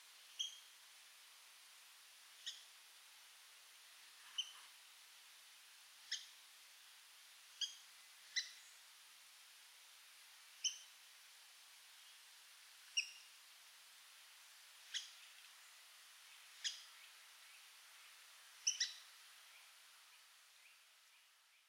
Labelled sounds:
Water Rail (Rallus aquaticus)
- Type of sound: call